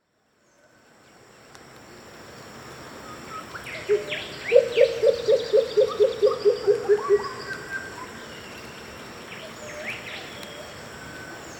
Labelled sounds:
Pheasant Coucal (Centropus phasianinus)
- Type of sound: song
- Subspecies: phasianinus
- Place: Koah, Queensland, Australia
- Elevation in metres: 420
- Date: 2013-11-09 07:30